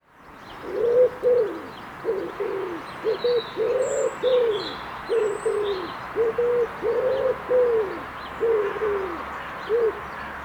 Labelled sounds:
Common Wood Pigeon (Columba palumbus)
- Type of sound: song
- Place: Cordes-sur-Ciel, Tarn, Occitanie, France
- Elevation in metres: 220
- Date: 2017-02-21 08:10